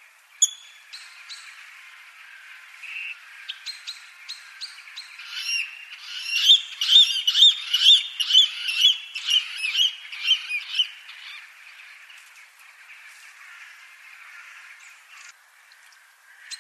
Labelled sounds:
Water Rail (Rallus aquaticus)
- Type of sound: call